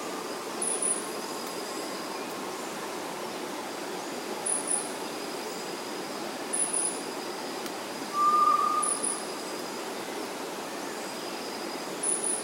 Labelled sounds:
Grey Tinamou (Tinamus tao)
- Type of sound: song